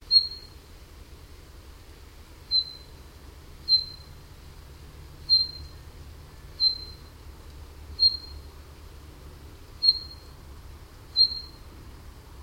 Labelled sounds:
Common Chaffinch (Fringilla coelebs)
- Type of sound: call, song
- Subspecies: africana
- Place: Merja Zerga, Morocco
- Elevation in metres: 10
- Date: 2012-04-27 06:00